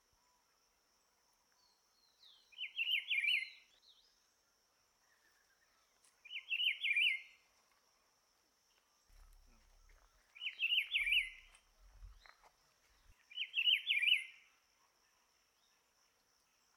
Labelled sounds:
Rufous-browed Peppershrike (Cyclarhis gujanensis)
- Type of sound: song
- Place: Santa Teresa, Poconé, Mato Grosso, Brazil
- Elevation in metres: 110
- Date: 2019-10-03 08:00